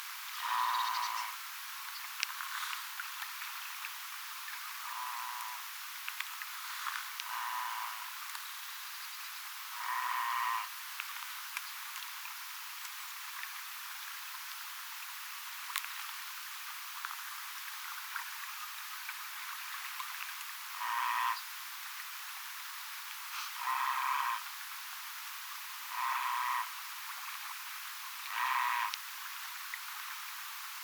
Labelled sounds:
Grey Heron (Ardea cinerea)
- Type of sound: call
- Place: Brandenburg (near Oderaue), Gryfino County, Brandenburg, Germany
- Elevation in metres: 0
- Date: 2017-03-05 17:00